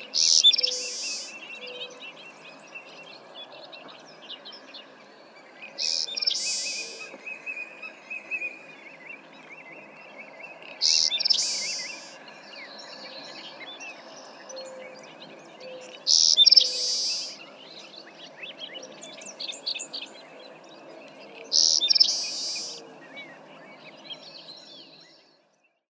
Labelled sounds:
Seaside Sparrow (Ammospiza maritima)
- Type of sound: song